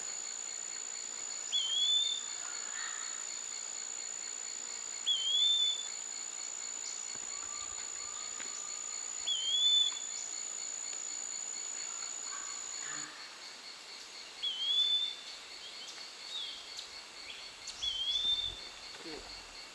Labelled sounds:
Eastern Wood Pewee (Contopus virens)
- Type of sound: song
- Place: Concessie Maderera, Nicolas Suarez, Departamento de Pando, Bolivia
- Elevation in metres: 320
- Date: 2021-10-12 17:38
- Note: Perched in top of canopy